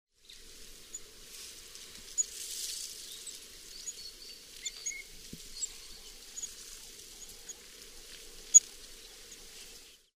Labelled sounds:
Long-tailed Cisticola (Cisticola angusticauda)
- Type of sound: call
- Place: Lake Mburo National Park, Kiruhura, Western Region, Uganda
- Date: 2022-07-01 12:00